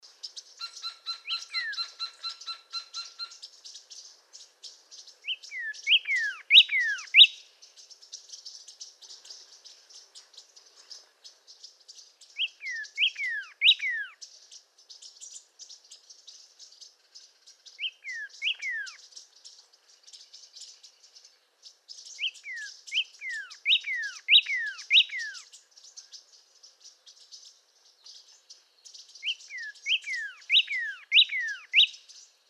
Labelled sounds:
Northern Cardinal (Cardinalis cardinalis)
- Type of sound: song
- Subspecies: superbus
- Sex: male
- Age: adult
- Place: San Bernardino National Wildlife Refuge, Cochise County, Arizona, United States
- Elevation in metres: 1100
- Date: 2019-03-04 09:37
- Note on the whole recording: adult male that flew down at the end to join the female down at the base of the mesquites; it sang from a series of semi-exposed perches on the side of a cottonwood, 7-12 m up